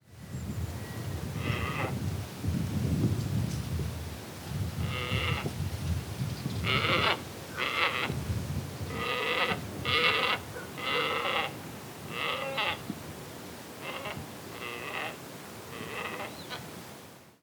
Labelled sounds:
Glossy Ibis (Plegadis falcinellus)
- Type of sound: flight call
- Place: Junqueira--Sapal da Moita, Castro Marim, Faro, Portugal
- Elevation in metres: 0
- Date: 2022-09-04 08:58